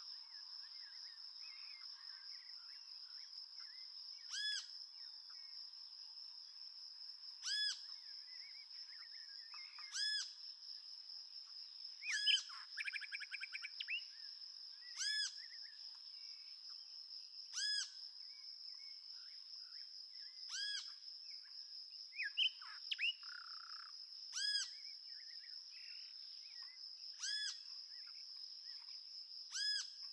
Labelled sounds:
Great Kiskadee (Pitangus sulphuratus)
- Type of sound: call